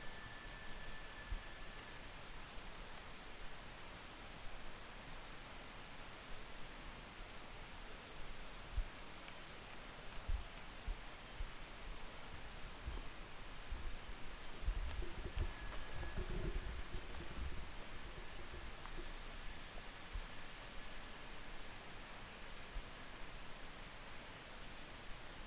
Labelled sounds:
Pale-bellied Hermit (Phaethornis anthophilus)
- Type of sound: call